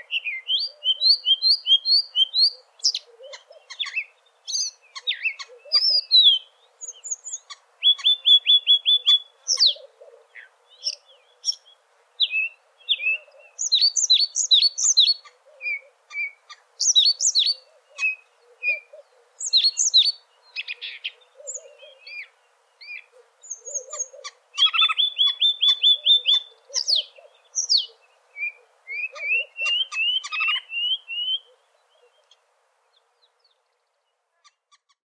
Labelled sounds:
Kalahari Scrub Robin (Cercotrichas paena)